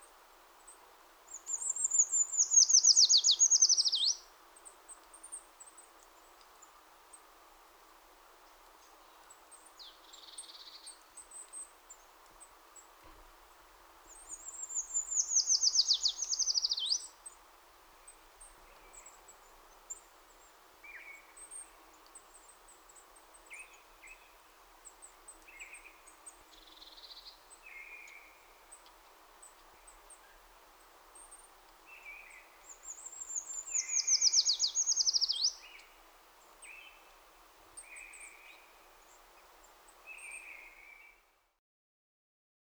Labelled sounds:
Eurasian Treecreeper (Certhia familiaris)